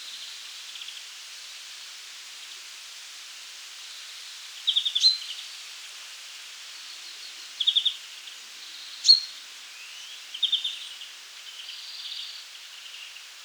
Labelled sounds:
European Greenfinch (Chloris chloris)